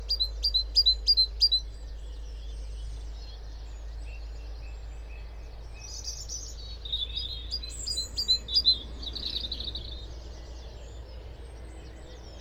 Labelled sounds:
Great Tit (Parus major)
- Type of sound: song
- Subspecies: newtoni
- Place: Ryedale District (near Helperthorpe), North Yorkshire, England, United Kingdom
- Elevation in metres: 80
- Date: 2018-04-16 04:12